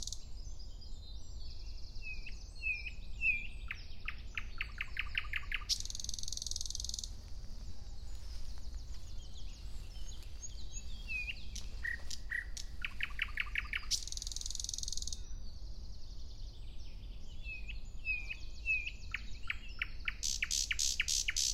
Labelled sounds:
Thrush Nightingale (Luscinia luscinia)
- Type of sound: song